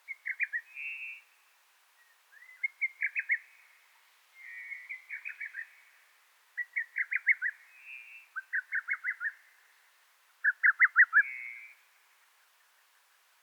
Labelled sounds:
Lesser Cuckoo (Cuculus poliocephalus)
- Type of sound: song